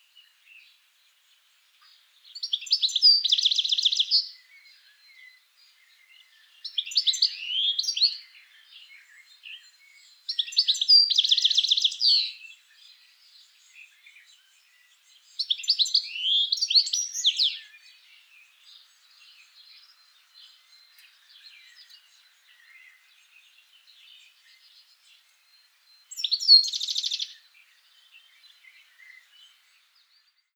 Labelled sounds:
European Goldfinch (Carduelis carduelis)
- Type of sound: song